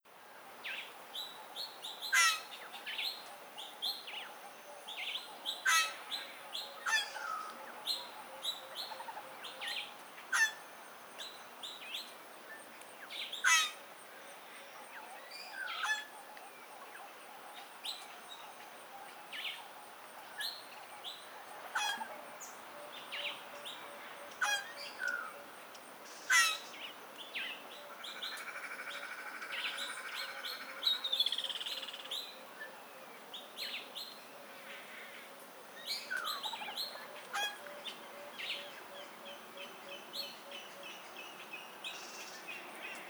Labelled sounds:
Splendid Starling (Lamprotornis splendidus)
- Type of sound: call
- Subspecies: splendidus
- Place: Lagune SW Ouidah, Atlantique, Benin
- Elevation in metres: 10
- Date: 2018-12-02 07:00